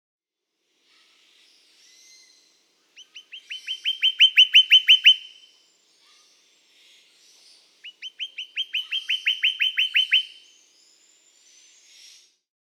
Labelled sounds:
White-throated Treecreeper (Cormobates leucophaea)
- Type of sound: song
- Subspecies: minor
- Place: Tully Falls National Park, Queensland, Australia
- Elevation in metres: 900
- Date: 2020-01-19 08:30